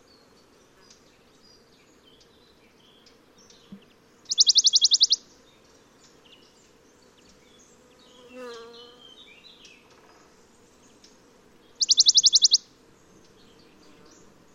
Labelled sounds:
Western Bonelli's Warbler (Phylloscopus bonelli)
- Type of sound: song